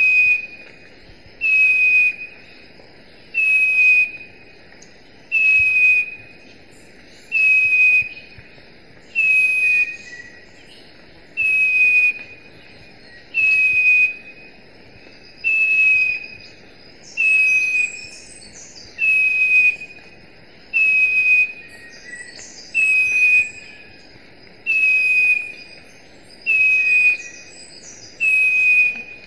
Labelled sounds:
Slaty-capped Shrike-Vireo (Vireolanius leucotis)
- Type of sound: song